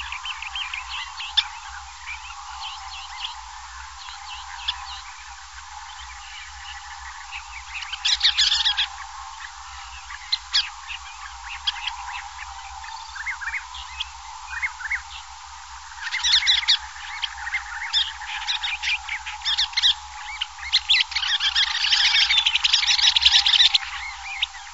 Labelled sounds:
Western Kingbird (Tyrannus verticalis)